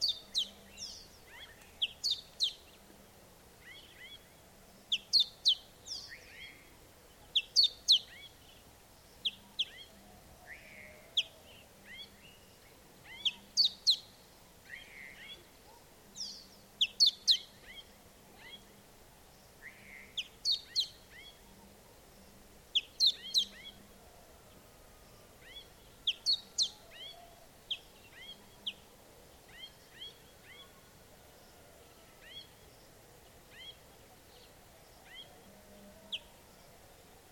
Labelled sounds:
Scarlet-chested Sunbird (Chalcomitra senegalensis)
- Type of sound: song